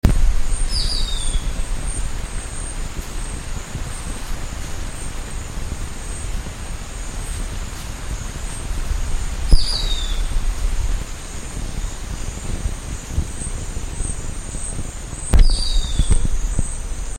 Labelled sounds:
Plumbeous Kite (Ictinia plumbea)
- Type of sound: song
- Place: Careiro, Amazonas, Brazil
- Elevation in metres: 20
- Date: 2010-06-06 08:30